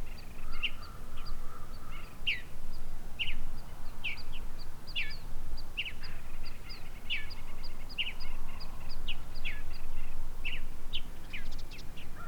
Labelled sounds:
Western Bluebird (Sialia mexicana)
- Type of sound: song